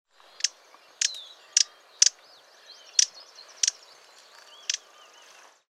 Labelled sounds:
Hume's Bush Warbler (Horornis brunnescens)